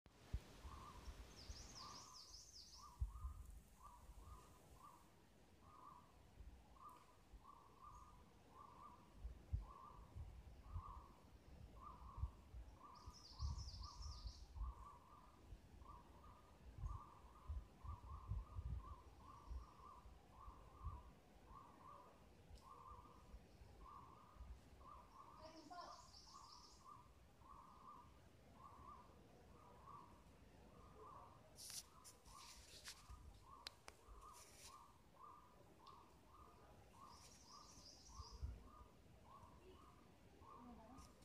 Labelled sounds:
Golden-throated Barbet (Psilopogon franklinii)
- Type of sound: call
- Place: Mawphlang Dam approach road, East Khasi Hills, Meghalaya, India
- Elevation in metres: 1800
- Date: 2019-03-24 12:00
- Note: The bird song was recorded during a trail at sacred grove forest, Mawphlang, Meghalaya, India. Still unable to Id the bird. This is more off sound generated in between adjacent song/call